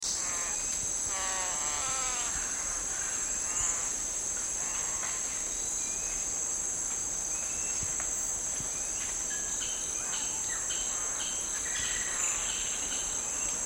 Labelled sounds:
Great Jacamar (Jacamerops aureus)
- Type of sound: call
- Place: Cana, Darien Province, Panama
- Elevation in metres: 500
- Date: 2009-06-29 12:00
- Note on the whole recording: This time only a male was seen- same spot as previous recording